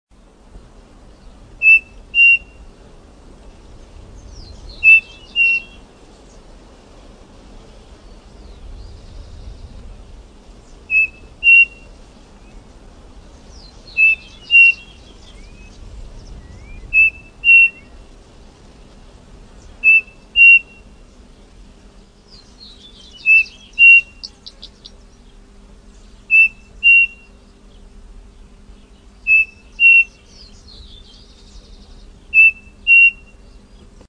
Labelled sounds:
Striped Cuckoo (Tapera naevia)
- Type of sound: call
- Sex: female, male
- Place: La Herradura, Union, Córdoba, Argentina
- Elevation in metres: 170
- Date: 1983-11-07 12:00
- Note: Calls of a Striped Cuckoo of unknown sex. In 1983 this place was mostly native thorny woodland with Prosopis, chañar and other trees. Some areas had undergrowth, others had cattle pastures